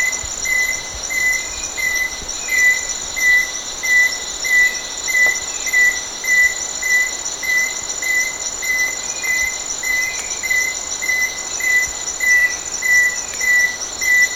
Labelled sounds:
Black-crowned Antpitta (Pittasoma michleri)
- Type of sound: song